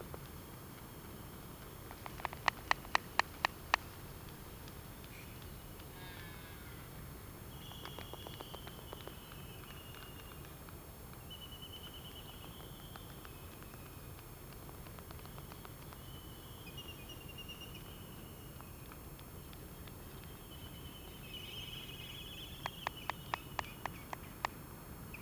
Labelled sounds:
Laysan Albatross (Phoebastria immutabilis)
- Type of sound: call